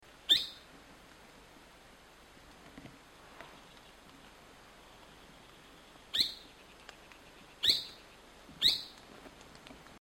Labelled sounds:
Rufous Scrubbird (Atrichornis rufescens)
- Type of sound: call
- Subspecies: rufescens
- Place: O'Reilly, Scenic Rim Regional, Queensland, Australia
- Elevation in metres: 1000
- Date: 2016-12-23 12:00
- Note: Single calls from a bird in dense scrub. Frogs can also be heard